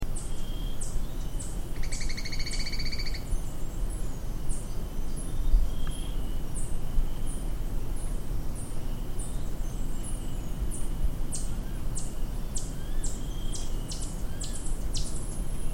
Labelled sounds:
Black-throated Tody-Tyrant (Hemitriccus granadensis)
- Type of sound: song
- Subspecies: granadensis
- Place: La Sofia road, Sucumbios, Ecuador
- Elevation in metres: 2400
- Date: 2012-01-17 06:50